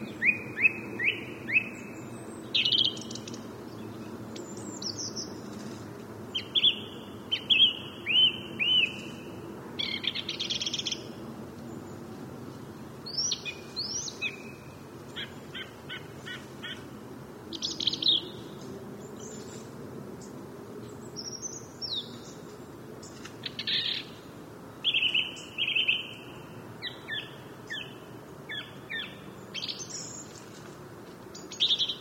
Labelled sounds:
Song Thrush (Turdus philomelos)
- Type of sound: song